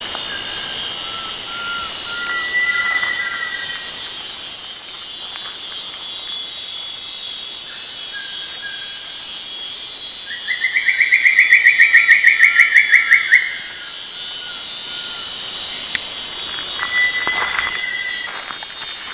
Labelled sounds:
Little Tinamou (Crypturellus soui)
- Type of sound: song
- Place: Puerto Ayacucho, Raudal Atures, Rio Orinoco, Amazonas, Venezuela
- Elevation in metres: 40
- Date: 2011-03-24 06:00